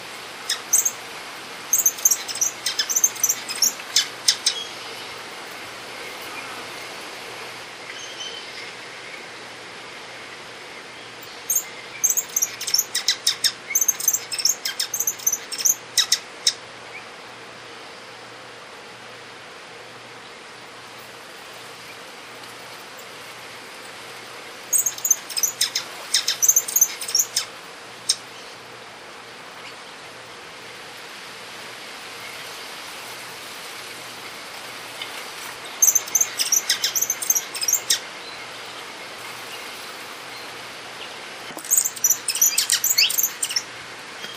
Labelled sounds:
Swallow-tailed Hummingbird (Eupetomena macroura)
- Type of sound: song
- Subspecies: macroura
- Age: adult
- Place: Reserva do Setor Sítio de Recreio Caraíbas-Goiânia, Goiás, Brazil
- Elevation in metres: 750
- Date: 2020-05-13 13:05
- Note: Ouvi esse canto agudo e imaginei ser um Machetornis rixosa. Eis minha surpresa quando vi o Eupetomena macroura quietinho cantando